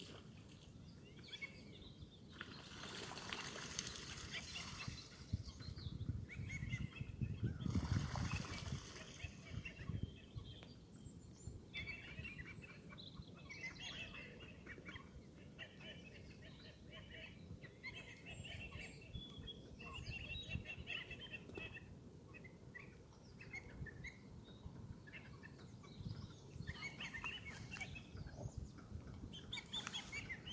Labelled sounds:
Common Pochard (Aythya ferina)